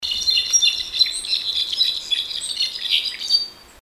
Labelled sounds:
Brown-backed Solitaire (Myadestes occidentalis)
- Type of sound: song
- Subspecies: oberholseri
- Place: Finca El Pilar, San Cristobal El Bajo, Sacatepequez, Guatemala
- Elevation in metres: 1700
- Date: 2013-03-04 08:30
- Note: Second bird singing from the canopy of pine-oak woodland right above us